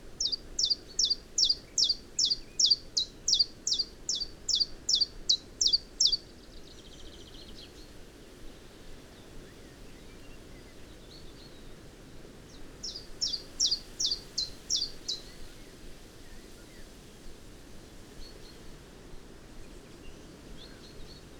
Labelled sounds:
Common Chiffchaff (Phylloscopus collybita)
- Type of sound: song
- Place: Ryedale District (near Helperthorpe), North Yorkshire, England, United Kingdom
- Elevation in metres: 80
- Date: 2017-06-17 06:31